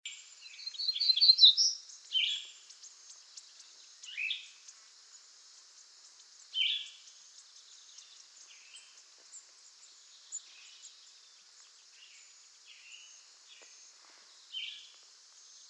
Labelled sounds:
Black-throated Grey Warbler (Setophaga nigrescens)
- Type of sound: song
- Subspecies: halseii
- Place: Rucker Canyon, Chiricahua Mountains, United States
- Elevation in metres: 1700
- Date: 2015-05-31 08:24
- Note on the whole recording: individual No 2 recorded today; interval shortened at 1:46